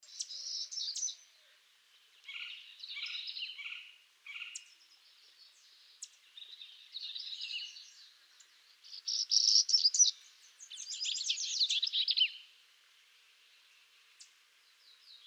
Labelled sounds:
Townsend's Warbler (Setophaga townsendi)
- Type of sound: call, song
- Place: San Bernardino National Wildlife Refuge, Cochise County, Arizona, United States
- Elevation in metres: 1100
- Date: 2015-05-10 08:18
- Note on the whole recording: singing while foraging in mesquites; at least one call, at 0:43; migrant at this location (and in this state)